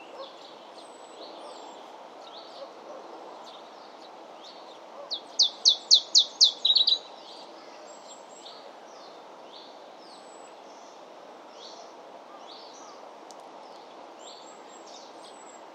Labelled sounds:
Iberian Chiffchaff (Phylloscopus ibericus)
- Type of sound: song